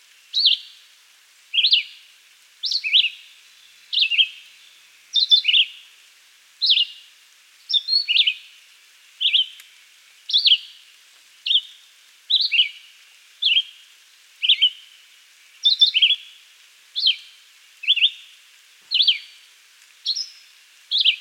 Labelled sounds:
Red-eyed Vireo (Vireo olivaceus)
- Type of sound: song